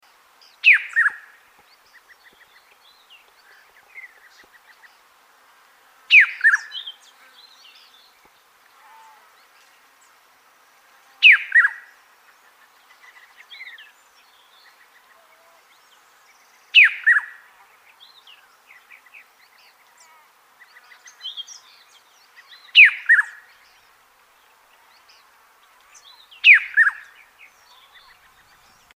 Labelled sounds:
Rosy Thrush-tanager (Rhodinocichla rosea)
- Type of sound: song
- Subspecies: rosea
- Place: Sanare quarry, Lara, Venezuela
- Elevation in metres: 1100
- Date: 2009-02-20